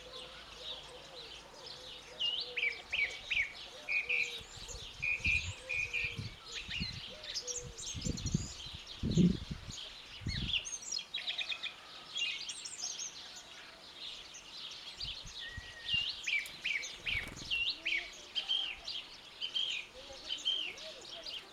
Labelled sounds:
Song Thrush (Turdus philomelos)
- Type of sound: song